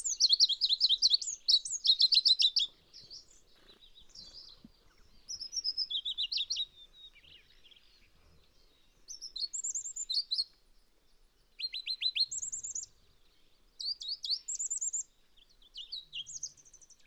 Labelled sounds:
Pallas's Leaf Warbler (Phylloscopus proregulus)
- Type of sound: song